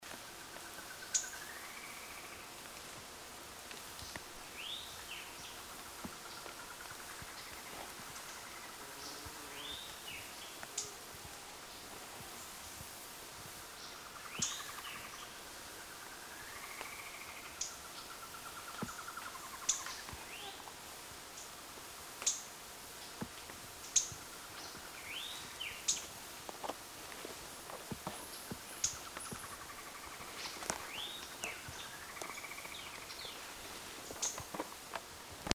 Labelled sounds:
Sulphur-rumped Myiobius (Myiobius sulphureipygius)
- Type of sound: call
- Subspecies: sulphureipygius
- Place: Rio Bravo Research Area, Orange Walk Dist., Belize
- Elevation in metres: 100
- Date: 1994-02-26
- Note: Calls ('pik')